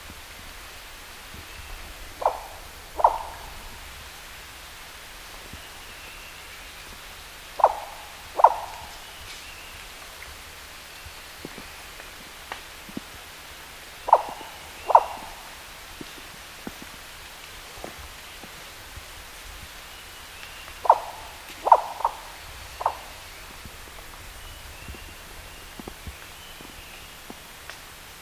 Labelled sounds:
Cinnabar Boobook (Ninox ios)
- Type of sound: call